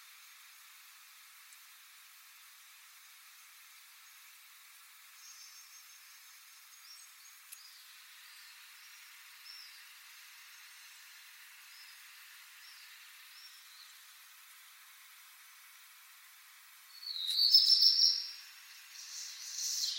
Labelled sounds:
Black Redstart (Phoenicurus ochruros)
- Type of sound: song